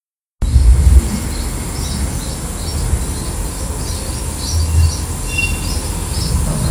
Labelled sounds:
Dusky Munia (Lonchura fuscans)
- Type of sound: call
- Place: Stapok area of Batu Kawa, Bahagian Kuching, Sarawak, Malaysia
- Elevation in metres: 20
- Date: 2018-11-08 08:46
- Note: Recording was filtered a bit otherwise the background noise would be too overwhelming. A small group of them are darting around near a sugarcane plant as well as a pineapple tree